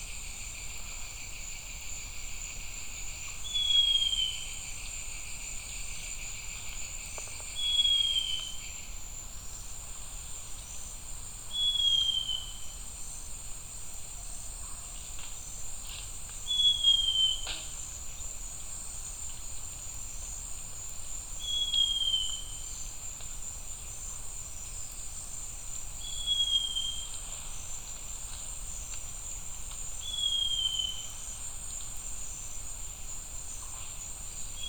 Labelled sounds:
Collared Gnatwren (Microbates collaris)
- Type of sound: song